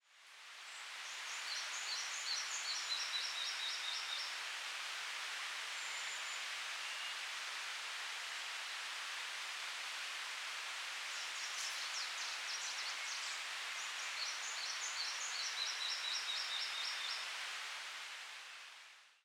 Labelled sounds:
Red-breasted Flycatcher (Ficedula parva)
- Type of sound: song
- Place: Borjomi Central Park, Georgia
- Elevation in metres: 850
- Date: 2022-05-04 12:00